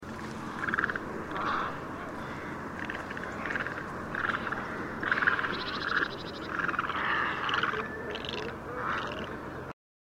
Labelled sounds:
Great Egret (Ardea alba)
- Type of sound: call
- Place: Lapeyrouse, Ain, Auvergne-Rhône-Alpes, France
- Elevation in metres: 280
- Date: 2020-01-11 09:00